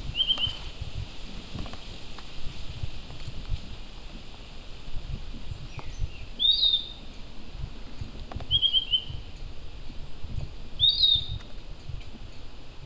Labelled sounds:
Piratic Flycatcher (Legatus leucophaius)